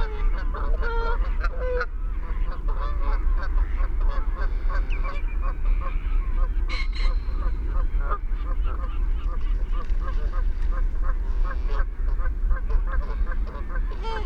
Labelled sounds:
Canada Goose (Branta canadensis)
- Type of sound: call